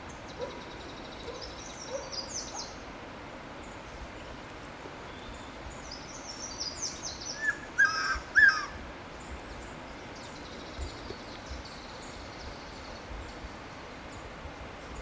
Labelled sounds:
Chestnut-crowned Antpitta (Grallaria ruficapilla)
- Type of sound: song